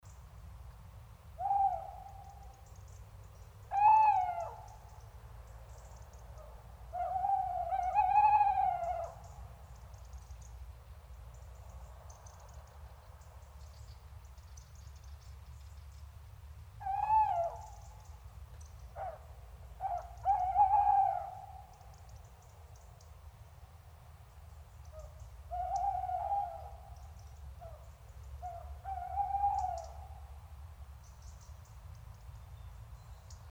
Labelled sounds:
Tawny Owl (Strix aluco)
- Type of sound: flight call, song
- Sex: female, male
- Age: adult
- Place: Córdoba, Córdoba, Andalucía, Spain
- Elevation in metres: 550
- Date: 2019-11-01
- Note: Pareja territorial en un parque periurbano. En concreto habitan una zona poblada de altos pinos que crean un ambiente oscuro y umbrío